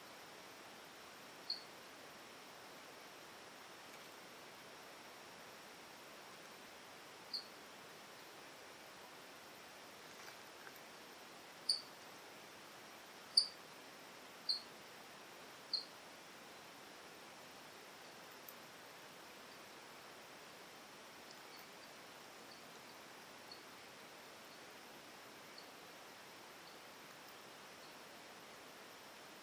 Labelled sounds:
Scissor-tailed Nightjar (Hydropsalis torquata)
- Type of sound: call